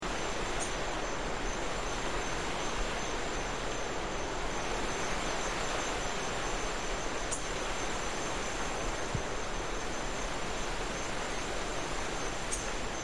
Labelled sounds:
Black-faced Tanager (Schistochlamys melanopis)
- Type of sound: alarm call
- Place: Pampa de San Lorenzo, Riberalta, Beni, Bolivia
- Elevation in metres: 140
- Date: 1994-04-07 10:30
- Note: Certainty: 99%. Two immatures, behaving like a pair. They sat together on top of a bush, watching me anxiously. After a surazo with much rain. Still quite windy. Cloudy and cool weather